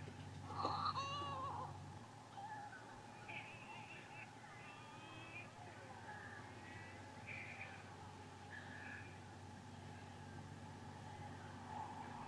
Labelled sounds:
Balearic Shearwater (Puffinus mauretanicus)